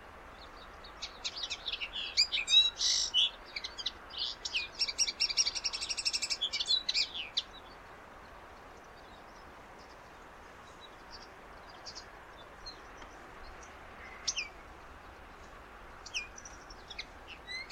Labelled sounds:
Common Linnet (Linaria cannabina)
- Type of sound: song